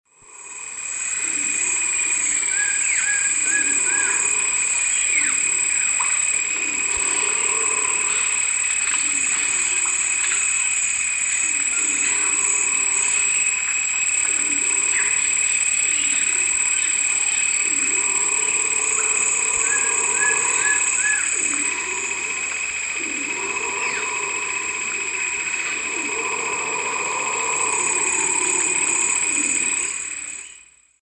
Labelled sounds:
Cinnamon-rumped Foliage-gleaner (Philydor pyrrhodes)
- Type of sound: (long) song
- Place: Sucumbíos: 'La Selva Jungle Lodge', n bank Río Napo, Ecuador
- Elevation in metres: 220